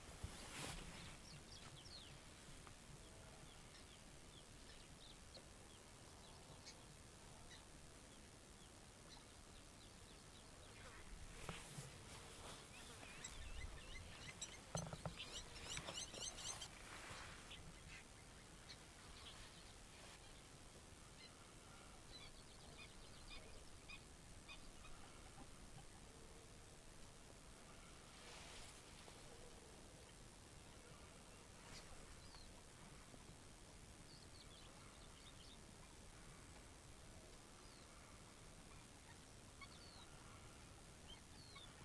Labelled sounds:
Pink-backed Pelican (Pelecanus rufescens)
- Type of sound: call